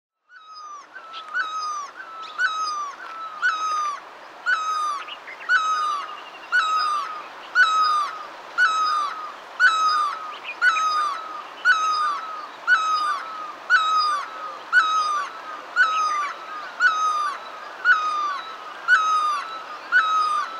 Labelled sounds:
Great Barbet (Psilopogon virens)
- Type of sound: song
- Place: Gaula river, Nainital, Uttarakhand, India
- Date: 2019-04-14 16:30